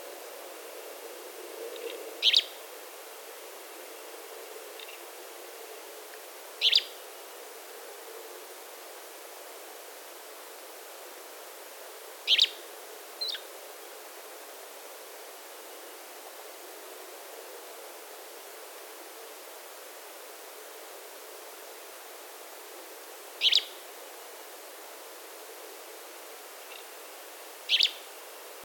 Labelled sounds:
American Grey Flycatcher (Empidonax wrightii)
- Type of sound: song